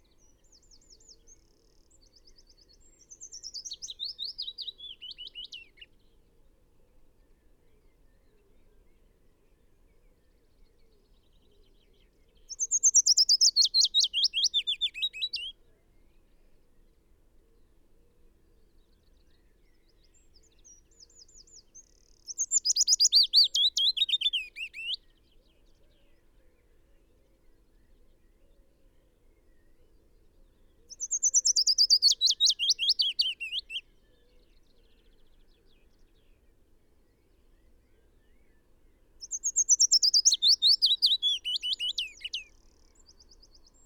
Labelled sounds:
Willow Warbler (Phylloscopus trochilus)
- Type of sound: song